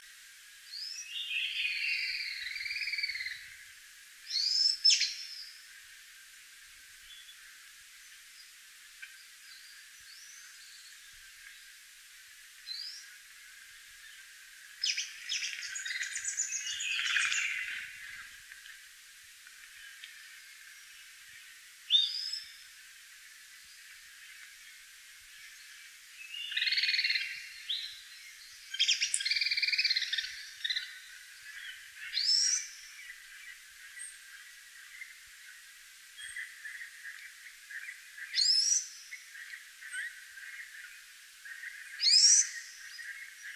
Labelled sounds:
White-banded Tyrannulet (Mecocerculus stictopterus)
- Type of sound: call, song
- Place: Carpish Tunnel, Huánuco, Peru
- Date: 2008-07-31 08:30
- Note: ID certainty 100%. (Archiv. tape 534 side A track 105 seq. A)